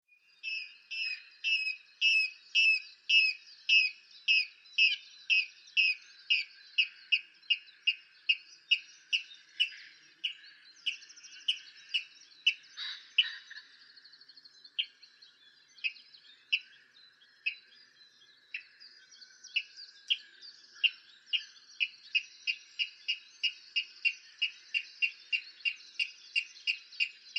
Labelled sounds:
Water Rail (Rallus aquaticus)
- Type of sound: call, song
- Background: Winterkoning)
- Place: Scheldevallei, Schelderode, Oost-Vlaanderen, Belgium
- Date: 2007-04-09 07:40